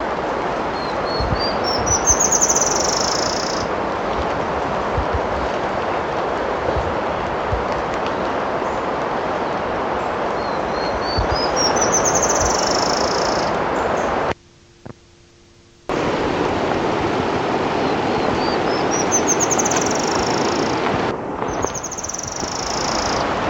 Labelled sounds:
Yellow-rumped Antwren (Euchrepomis sharpei)
- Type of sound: song
- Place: Manu Road nr San Pedro, Peru
- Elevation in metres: 1400
- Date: 2006-11-24 07:30